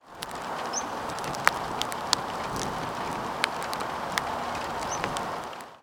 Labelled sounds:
Black Redstart (Phoenicurus ochruros)
- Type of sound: flight call, nocturnal flight call
- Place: Arrondissement Halle-Vilvoorde (near Linkebeek), Vlaams-Brabant, Vlaams Gewest, Belgium
- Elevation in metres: 40
- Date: 2023-03-31 01:50